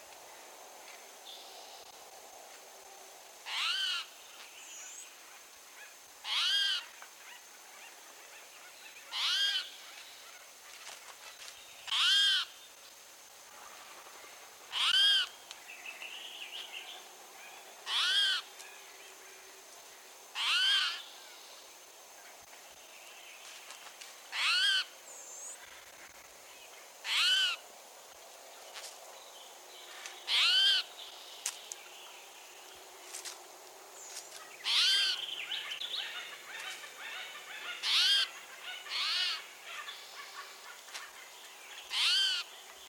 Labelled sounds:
Spotted Towhee (Pipilo maculatus)
- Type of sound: alarm call